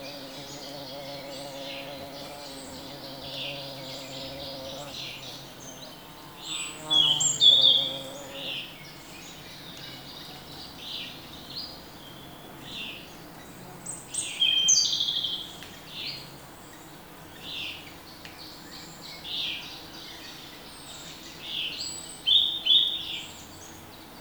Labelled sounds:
European Robin (Erithacus rubecula)
- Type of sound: song